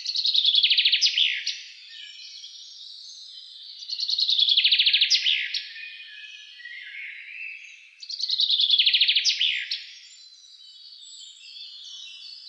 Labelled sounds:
Common Chaffinch (Fringilla coelebs)
- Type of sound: song